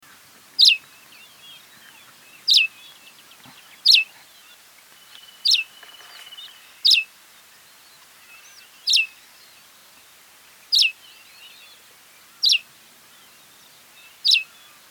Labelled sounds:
Kenya Sparrow (Passer rufocinctus)
- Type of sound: call
- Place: Arusha National Park, misc area, Arusha Region, Tanzania
- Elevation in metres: 1400
- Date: 2017-11-09 07:11